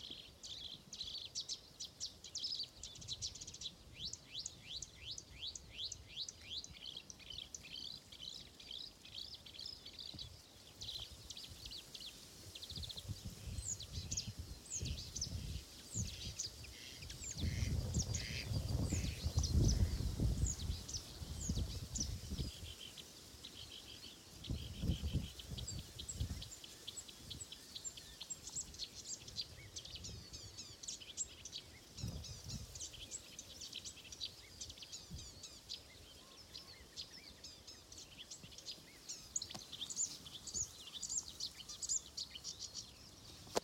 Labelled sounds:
Marsh Warbler (Acrocephalus palustris)
- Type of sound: song